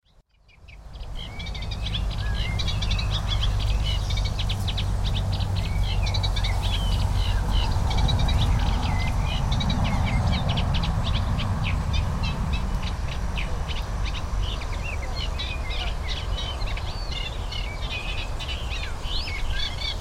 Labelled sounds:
Eurasian Reed Warbler (Acrocephalus scirpaceus)
- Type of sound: song
- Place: Brión de abaixo, Outes, A Coruña, Galicia, Spain
- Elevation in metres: 1
- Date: 2020-06-14 16:30